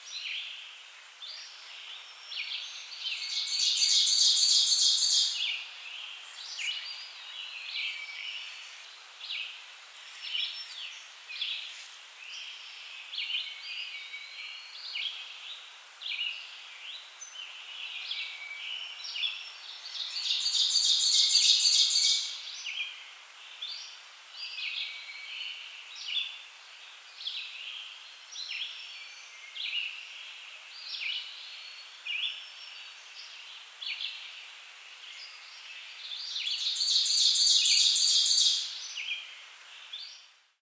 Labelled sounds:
Ovenbird (Seiurus aurocapilla)
- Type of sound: song